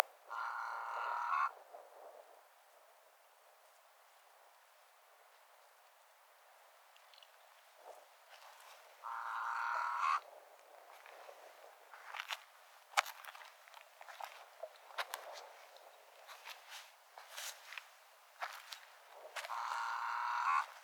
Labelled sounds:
Brown-necked Raven (Corvus ruficollis)
- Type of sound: call
- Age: adult
- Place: Sal Rei, Boa Vista, Cape Verde
- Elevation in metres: 20
- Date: 2024-01-22 13:21